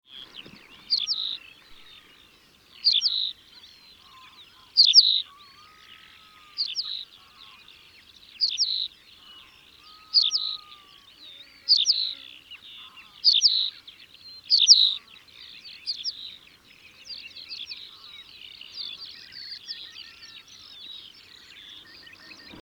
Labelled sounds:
Tawny Pipit (Anthus campestris)
- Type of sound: song
- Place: Ravlunda skjutfält, Skåne, Sweden
- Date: 2009-05-17